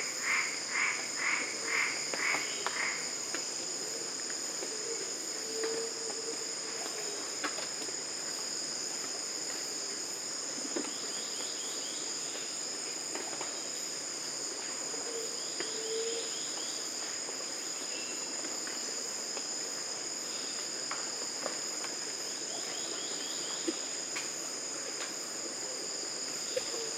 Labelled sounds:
Grey-headed Fruit Dove (Ptilinopus hyogastrus)
- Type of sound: song